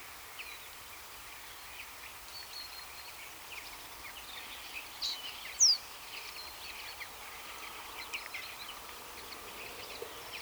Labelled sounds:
Common Reed Bunting (Emberiza schoeniclus)
- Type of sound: flight call